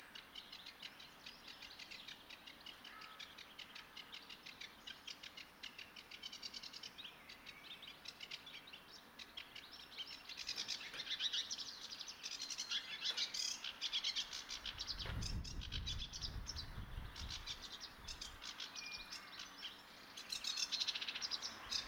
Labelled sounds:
Sedge Warbler (Acrocephalus schoenobaenus)
- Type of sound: song
- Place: Tredrez, France
- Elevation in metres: 10
- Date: 2020-05-04 09:30